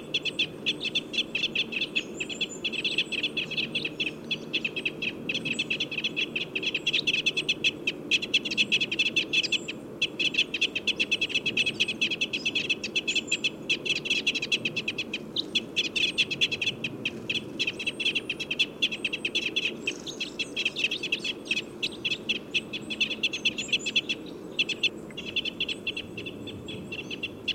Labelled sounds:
Red Crossbill (Loxia curvirostra)